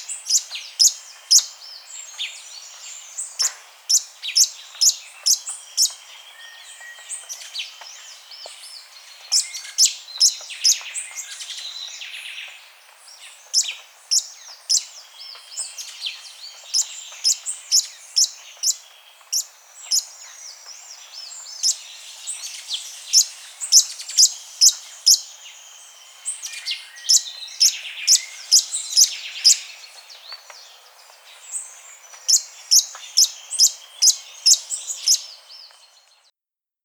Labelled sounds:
Brown Violetear (Colibri delphinae)
- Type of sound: song